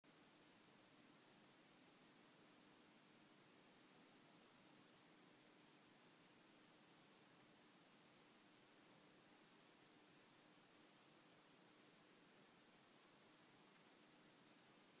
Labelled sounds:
Common Redstart (Phoenicurus phoenicurus)
- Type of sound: call
- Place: Spoleto, Provincia di Perugia, Umbria, Italy
- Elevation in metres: 600
- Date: 2016-09-01 16:30